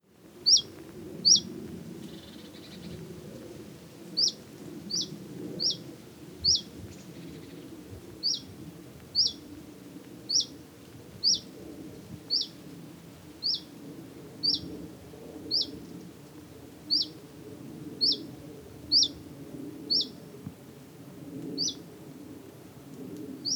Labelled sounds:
Common Chiffchaff (Phylloscopus collybita)
- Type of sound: call
- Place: Naturpark Stromberg-Heuchelberg, Baden-Württemberg, Germany
- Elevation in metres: 280
- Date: 2017-09-17 16:25
- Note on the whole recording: Sweeoo call. High Pass Filter 75 Hz 48 dB, 400 Hz 6 dB. Common Chiffchaff (Phylloscopus collybita) sweeoo calls 2017